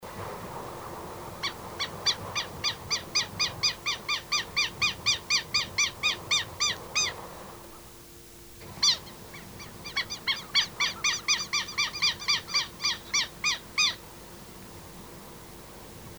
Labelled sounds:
Southern Lapwing (Vanellus chilensis)
- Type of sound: call
- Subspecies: lampronotus
- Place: Buenos Aires: Gral Lavalle, Argentina
- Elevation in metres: 1
- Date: 1984-02-24